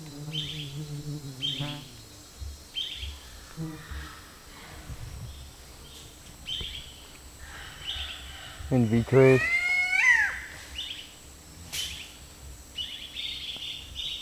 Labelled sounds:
Grey-headed Kite (Leptodon cayanensis)
- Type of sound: song